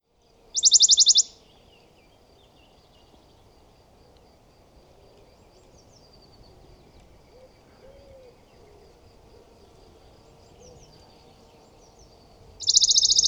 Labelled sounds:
Western Bonelli's Warbler (Phylloscopus bonelli)
- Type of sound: song
- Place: Causses du Quercy Natural Regional Park (near Quissac), Lot, Occitanie, France
- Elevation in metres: 360
- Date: 2021-04-18 12:45
- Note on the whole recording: fr2-le + pro mini parabolic